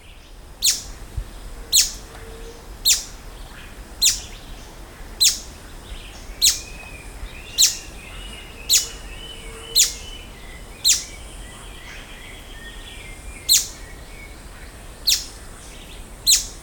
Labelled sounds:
Buff-browed Foliage-gleaner (Syndactyla rufosuperciliata)
- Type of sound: call
- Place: PP Urugua-i, Misiones, Argentina
- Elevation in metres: 320
- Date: 2018-12-02 12:00